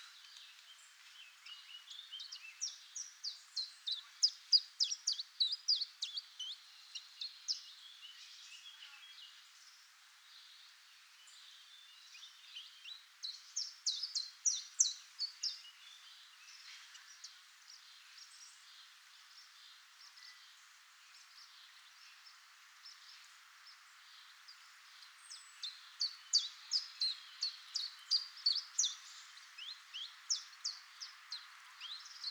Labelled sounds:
Common Chiffchaff (Phylloscopus collybita)
- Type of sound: subsong